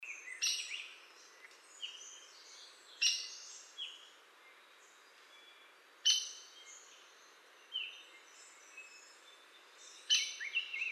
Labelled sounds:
Hairy Woodpecker (Leuconotopicus villosus)
- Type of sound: call
- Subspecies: sanctorum
- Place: Campamento El Triunfo, Chiapas, Mexico
- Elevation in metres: 2000
- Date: 2015-03-25 06:51
- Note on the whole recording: presumably the same bird as prior recording; several regular one-note calls at start, a nice rattle at the end